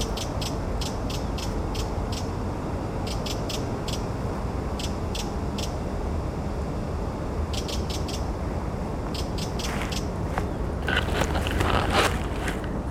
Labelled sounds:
Redwing (Turdus iliacus)
- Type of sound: alarm call